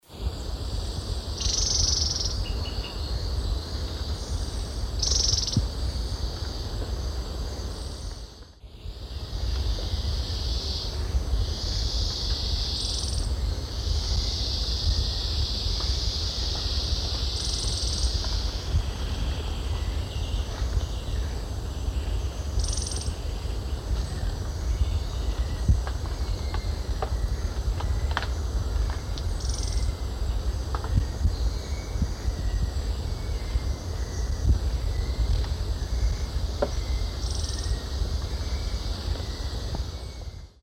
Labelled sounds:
Foothill Stipplethroat (Epinecrophylla spodionota)
- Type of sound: call
- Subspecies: spodionota
- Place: Morona-Santiago: e-slope Cord. de Cutucú: Uuntsuants, Ecuador
- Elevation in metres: 650
- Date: 2002-01-20 10:45